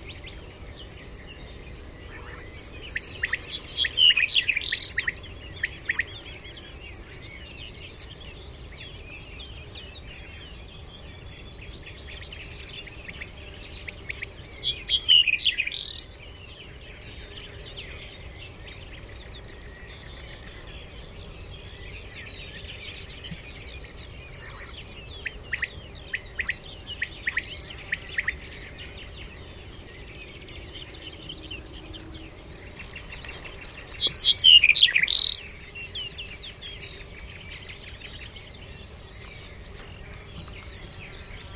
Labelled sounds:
Black-headed Bunting (Emberiza melanocephala)
- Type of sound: song